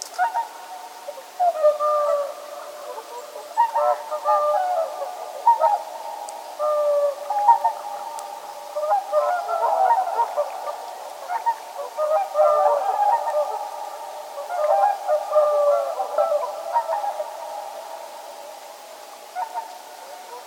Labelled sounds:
Whooper Swan (Cygnus cygnus)
- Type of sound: call